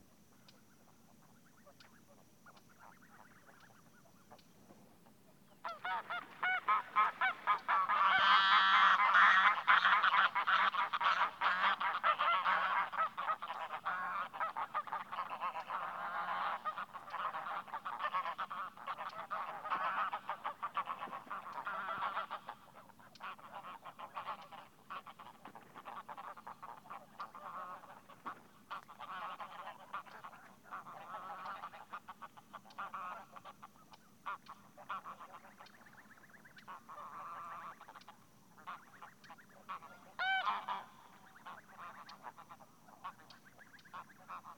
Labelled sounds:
Canada Goose (Branta canadensis)
- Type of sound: call
- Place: Stora Holmsjön, Borlänge, Sweden
- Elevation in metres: 110
- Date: 2014-07-17 03:46
- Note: The lake was full of geese, mostly Canada geese but also other species. I recorded a group of 10-20 geese consisting of both adults and juveniles, distance about 100 m. Sunny weather, absolutely no wind, mist on the glassy water